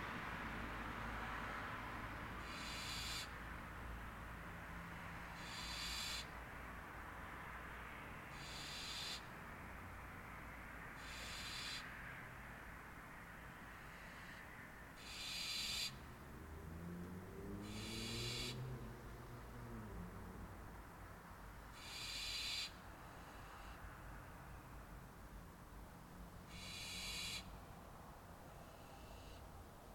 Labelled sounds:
Western Barn Owl (Tyto alba)